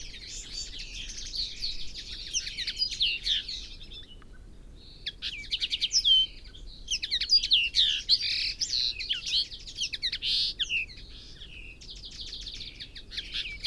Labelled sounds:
Common Linnet (Linaria cannabina)
- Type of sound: call, song
- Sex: female, male
- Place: Ryedale District (near Helperthorpe), North Yorkshire, England, United Kingdom
- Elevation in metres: 80
- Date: 2012-06-12 04:50
- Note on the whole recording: Linnet song and call ... not filtered ... parabolic